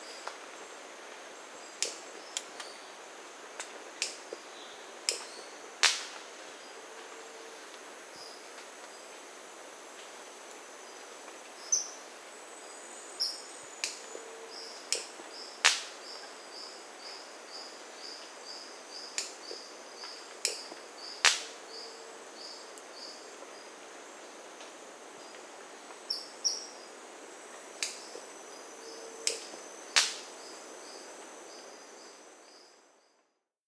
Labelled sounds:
Red-capped Manakin (Ceratopipra mentalis)
- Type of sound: mechanical sounds
- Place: Achiote Road, Colón Province, Panama
- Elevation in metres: 30
- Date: 2019-02-11 09:30